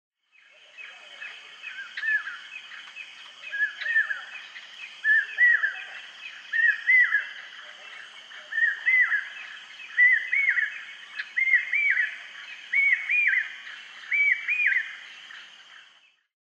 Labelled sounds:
Common Hawk-Cuckoo (Hierococcyx varius)
- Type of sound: song
- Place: Thattekad--The Hornbill Camp, Ernakulam County, Kerala, India
- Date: 2017-04-10 5:35